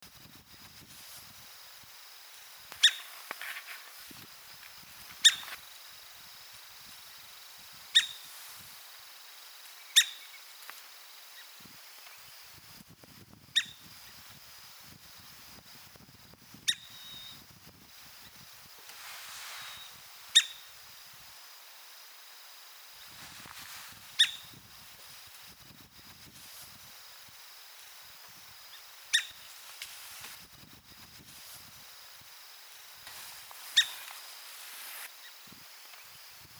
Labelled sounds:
Scaly-bellied Woodpecker (Picus squamatus)
- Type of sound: call
- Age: juvenile
- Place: Dhikala Forest Rest House, Jim Corbett National Park, Uttaranchal, India
- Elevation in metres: 380
- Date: 2018-01-24 16:30